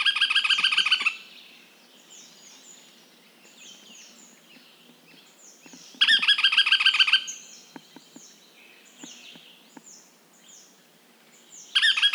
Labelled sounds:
White-eyed Foliage-gleaner (Automolus leucophthalmus)
- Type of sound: song